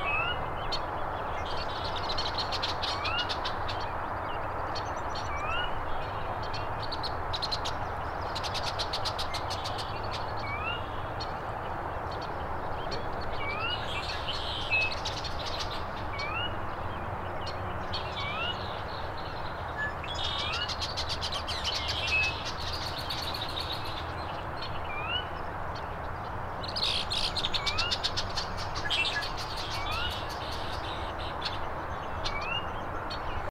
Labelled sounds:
Red-winged Blackbird (Agelaius phoeniceus)